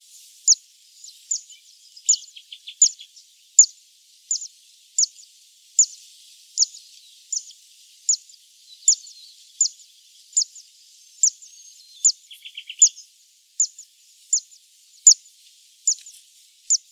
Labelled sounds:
Zitting Cisticola (Cisticola juncidis)
- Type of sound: song
- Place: Paganico, Grosseto, Italy
- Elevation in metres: 120
- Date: 2009-06-28 13:00